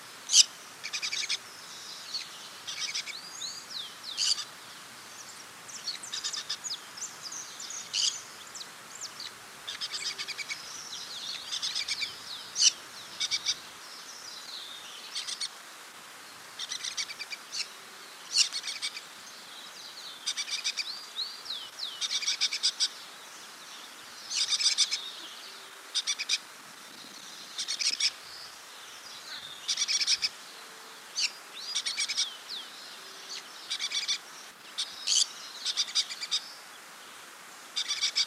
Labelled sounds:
Green-cheeked Parakeet (Pyrrhura molinae)